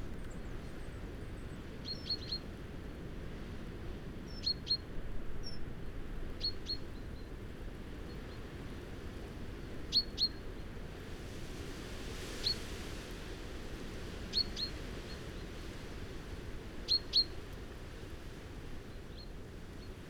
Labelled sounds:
Common Chaffinch (Fringilla coelebs)
- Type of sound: call